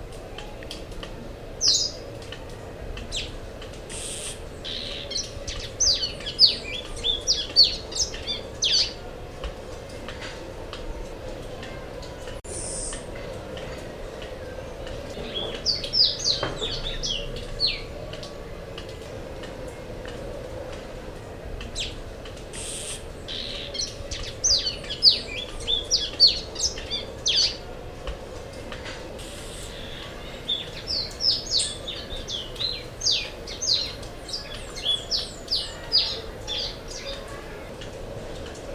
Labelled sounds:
Chestnut-bellied Seedeater (Sporophila castaneiventris)